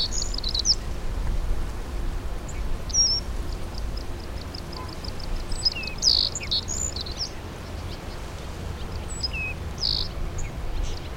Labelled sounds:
Black-faced Bunting (Emberiza spodocephala)
- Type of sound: call